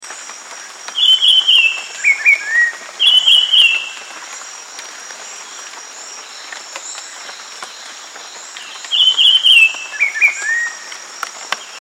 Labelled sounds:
White-breasted Wood Wren (Henicorhina leucosticta)
- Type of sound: song
- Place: Panama Limbo Hunt Club Plot, Pipeline Road (Camino del Oleoducto); Colon Province, Republic of Panama, Panama
- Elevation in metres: 140
- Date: 2012-08-07 08:00